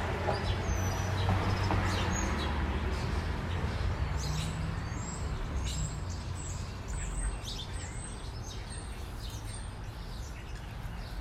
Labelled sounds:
House Sparrow (Passer domesticus)
- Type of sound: street traffic